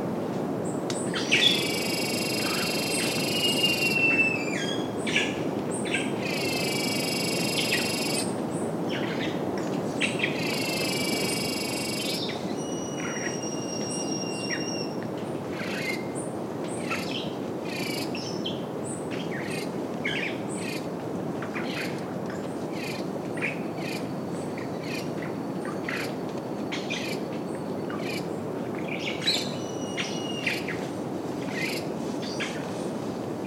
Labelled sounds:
Red-bellied Grackle (Hypopyrrhus pyrohypogaster)